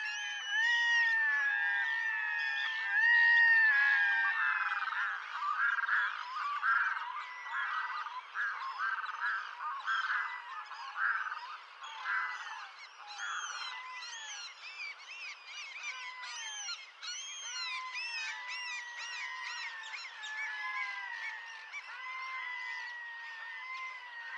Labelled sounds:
Red-throated Loon (Gavia stellata)